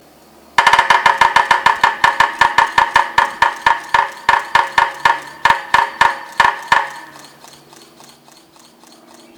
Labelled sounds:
Yellow-bellied Sapsucker (Sphyrapicus varius)
- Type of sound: drumming
- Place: Mud Lake, Matanuska-Susitna, Alaska, United States
- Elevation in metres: 40
- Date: 2013-06-07 11:40
- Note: First borough record. First heard drumming, then used playback to bring it closer for documentation with photos and recording. Used Sennheiser ME 67 and Olympus LS11. Intervals of 25 seconds and 40 seconds edited out, as well as one drumming bout marred by iPhone interference sounds. Deamplified with Audacity, as original was over the sound limit